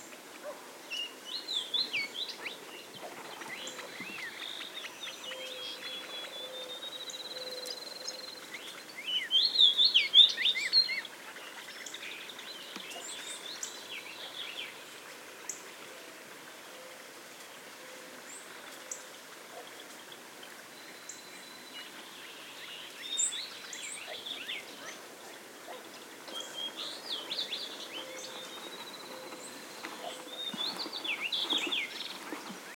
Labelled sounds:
Red Fox Sparrow (Passerella iliaca)
- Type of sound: song